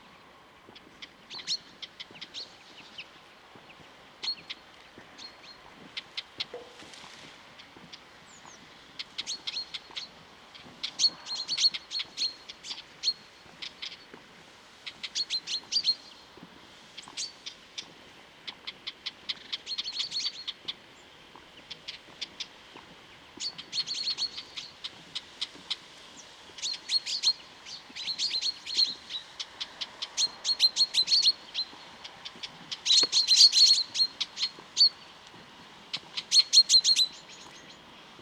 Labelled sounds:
Red-backed Shrike (Lanius collurio)